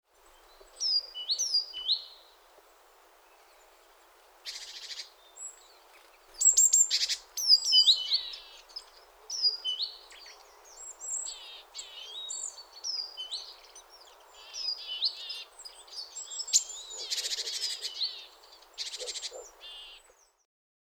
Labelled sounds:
Great Tit (Parus major)
- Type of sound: call
- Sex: female, male
- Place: Gmina Lipowiec Kościelny, mławski, mazowieckie, Poland
- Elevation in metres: 160
- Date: 2017-03-08 09:00